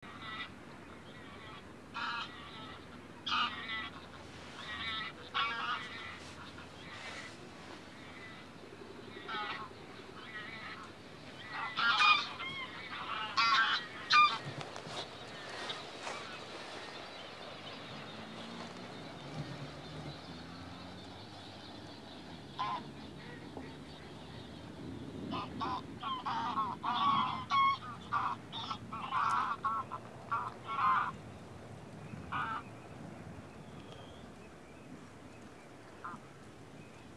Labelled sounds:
Greylag Goose (Anser anser)
- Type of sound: flight call
- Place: Arles, Bouches-du-Rhone, Provence-Alpes-Côte d'Azur, France
- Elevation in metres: 0
- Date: 1993-12-13 08:30